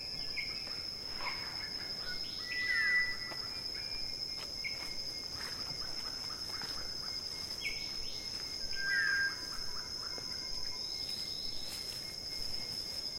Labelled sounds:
Brown Illadopsis (Illadopsis fulvescens)
- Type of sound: song